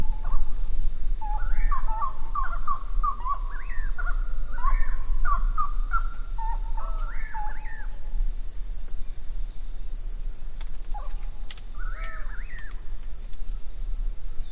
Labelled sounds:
Grey-cowled Wood Rail (Aramides cajaneus)
- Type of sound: song
- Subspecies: cajaneus
- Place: Paragominas, PA, Brazil, Bacia 315
- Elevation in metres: 315
- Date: 2010-08-18 05:20
- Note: pasture